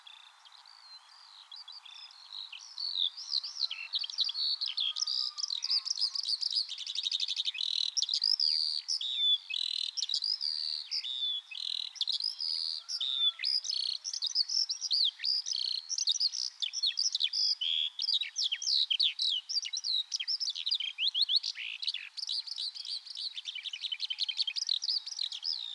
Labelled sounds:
Eurasian Skylark (Alauda arvensis)
- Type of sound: song
- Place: Réserve du GONm (near Saint-Sylvain), Calvados, Normandy, France
- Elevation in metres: 60
- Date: 2024-04-13 06:07